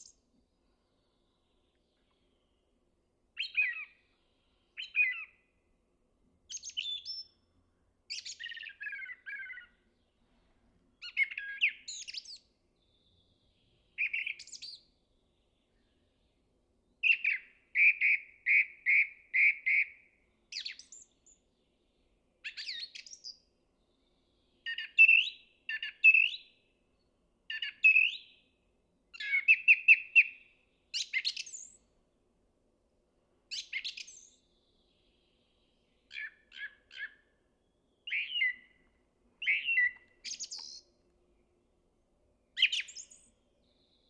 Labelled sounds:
Song Thrush (Turdus philomelos)
- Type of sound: song